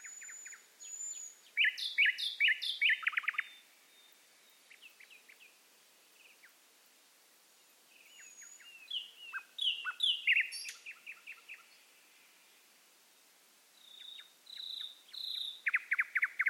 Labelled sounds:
Common Nightingale (Luscinia megarhynchos)
- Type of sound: song